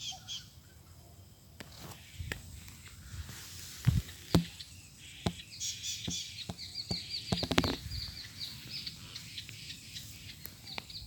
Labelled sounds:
Bar-breasted Honeyeater (Ramsayornis fasciatus)
- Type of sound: song